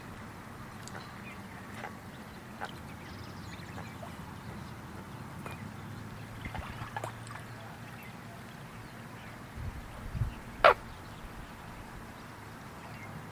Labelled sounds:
Hawaiian Coot (Fulica alai)
- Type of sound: call
- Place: Kailua, Honolulu County, Hawaii, United States
- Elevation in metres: 0
- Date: 2014-12-21 07:30
- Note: Low calls given between two birds, single louder call at end